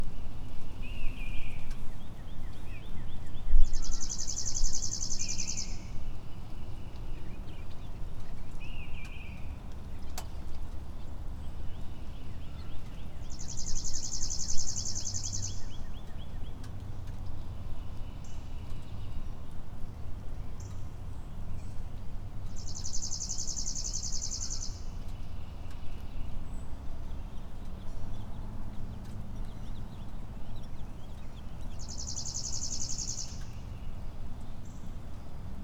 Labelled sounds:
Chipping Sparrow (Spizella passerina)
- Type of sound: song
- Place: 9 (near Shreveport), Caddo Parish, Louisiana, United States
- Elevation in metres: 60
- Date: 2015-04-06 07:50
- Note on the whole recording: Fol xc235965. Same bird after brief playback. Approached closer, lower but hardly any change in song delivery